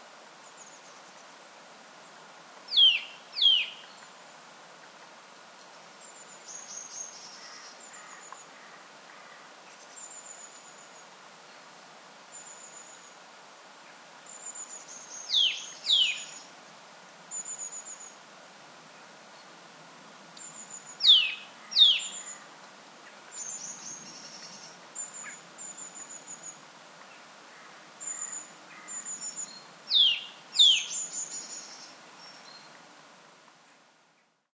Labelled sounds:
Eurasian Nuthatch (Sitta europaea)